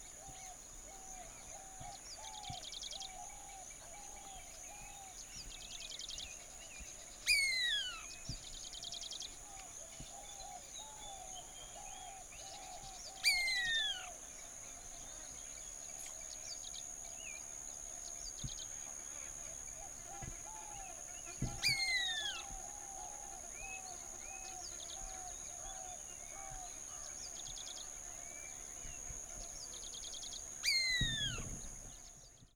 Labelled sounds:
Indian Pitta (Pitta brachyura)
- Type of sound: call